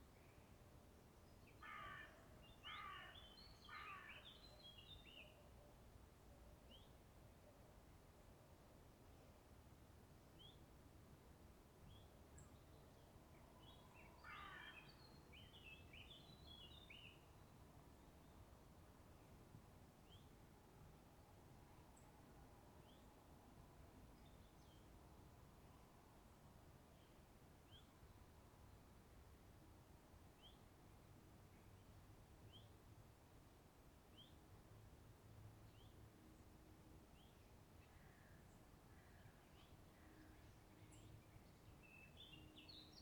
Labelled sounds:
Carrion Crow (Corvus corone)
- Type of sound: call